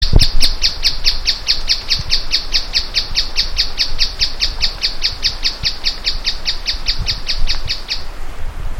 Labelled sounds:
Mouse-colored Tapaculo (Scytalopus speluncae)
- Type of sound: song
- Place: Mata dos Caetés, Vargem Alta, Espírito Santo, Brazil
- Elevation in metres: 1200
- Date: 2012-06-03 07:30